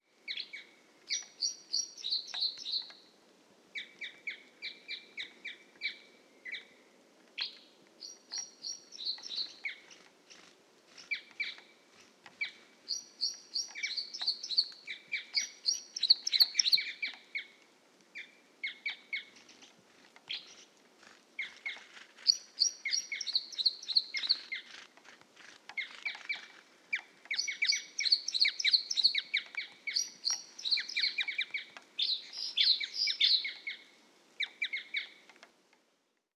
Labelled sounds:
Red Crossbill (Loxia curvirostra)
- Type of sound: call, song
- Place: Stor-Bränntjärnmyran, Vindeln Municipality, Västerbottens län, Sweden
- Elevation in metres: 220
- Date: 2021-11-16 11:00